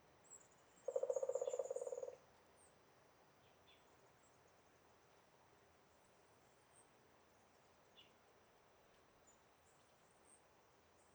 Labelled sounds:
Lineated Woodpecker (Dryocopus lineatus)
- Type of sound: drumming